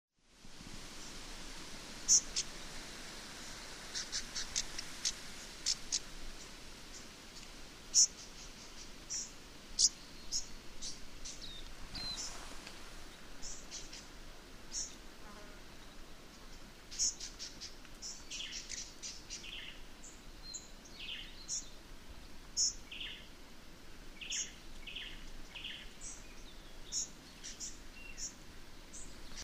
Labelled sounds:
Tasmanian Thornbill (Acanthiza ewingii)
- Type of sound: call
- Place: McPhersons Road, Adventure Bay, Tasmania, Australia
- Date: 2023-10-30 15:00